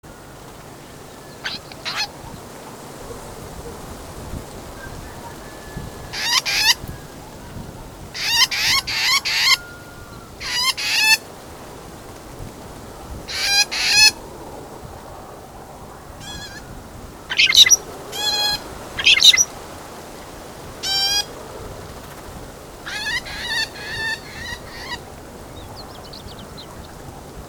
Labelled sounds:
Chinese Grey Shrike (Lanius sphenocercus)
- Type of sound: alarm call
- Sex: female
- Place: Khasan, Khasanskiy rayon, Primorskiy kray, Russian Federation
- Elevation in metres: 30
- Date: 2015-05-13 10:00